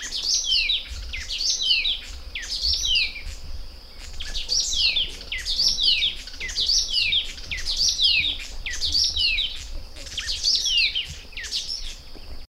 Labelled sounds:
Chubb's Cisticola (Cisticola chubbi)
- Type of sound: song